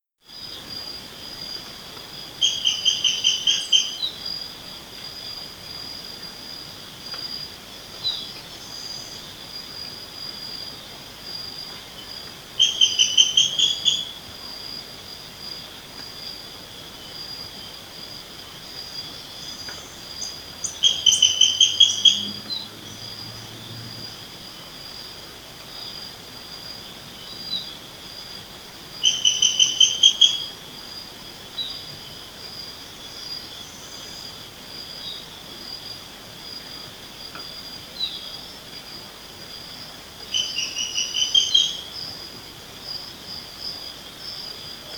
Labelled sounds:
Scale-crested Pygmy Tyrant (Lophotriccus pileatus)
- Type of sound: song
- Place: Santa María, Boyacá, Colombia
- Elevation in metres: 1000
- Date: 2017-05-13 07:16